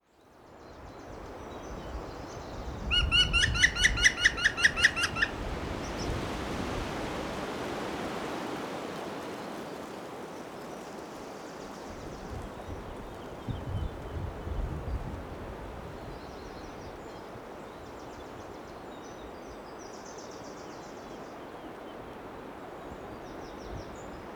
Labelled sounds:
European Green Woodpecker (Picus viridis)
- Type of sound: song
- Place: King's Lynn and West Norfolk District (near Bawsey), Norfolk, England, United Kingdom
- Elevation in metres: 10
- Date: 2023-02-25 08:00